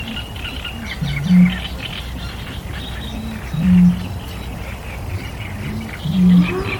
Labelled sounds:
Eurasian Bittern (Botaurus stellaris)
- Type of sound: song
- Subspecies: stellaris
- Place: Kuligow, Mazowieckie region, Poland
- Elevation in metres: 60
- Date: 2010-06-26